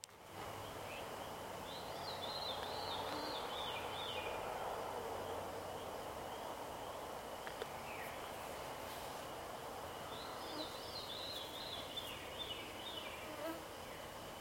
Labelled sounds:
Veery (Catharus fuscescens)
- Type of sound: song
- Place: Peterborough, Peterborough County, Ontario, Canada
- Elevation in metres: 220
- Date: 2015-05-26 09:00
- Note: Singing from small pine plantation beside Miller Creek Wetland